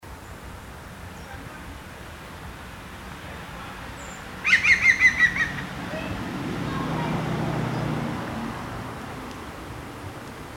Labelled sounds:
European Green Woodpecker (Picus viridis)
- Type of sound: call
- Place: Longeville-sur-Mer, Pays de la Loire, France
- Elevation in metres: 12
- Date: 2010-07-17 10:30